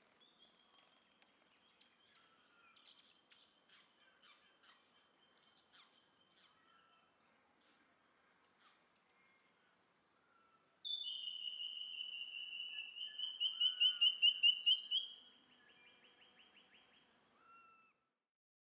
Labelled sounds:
White-throated Treecreeper (Cormobates leucophaea)